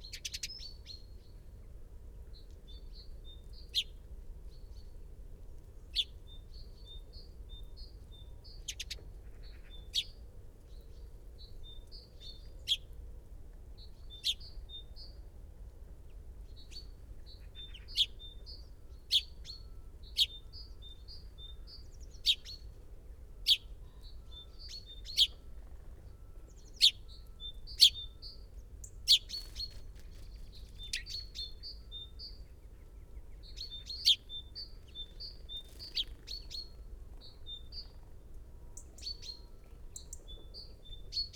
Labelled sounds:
Eurasian Tree Sparrow (Passer montanus)
- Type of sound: call